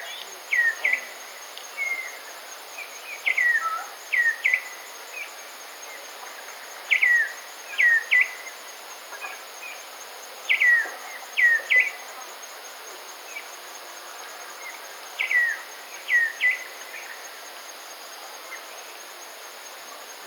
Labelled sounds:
African Emerald Cuckoo (Chrysococcyx cupreus)
- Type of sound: song